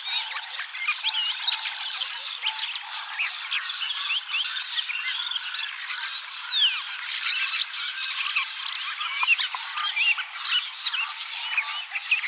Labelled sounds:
Marsh Warbler (Acrocephalus palustris)
- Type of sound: song
- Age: adult
- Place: Ditsobotla Local Municipality, Ngaka Modiri Molema, North West, South Africa
- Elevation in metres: 1500
- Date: 2020-01-28 08:00
- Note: Calling from thick green foliage